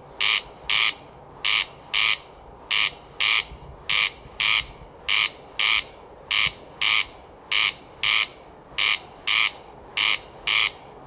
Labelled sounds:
Corn Crake (Crex crex)
- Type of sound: song